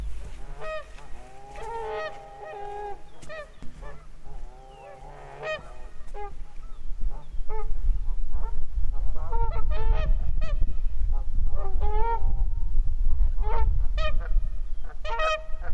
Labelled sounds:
Canada Goose (Branta canadensis)
- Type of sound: call
- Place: Hüttensee Park (near Winsen (Aller)), Niedersachsen, Germany
- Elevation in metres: 40
- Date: 2021-02-28 14:45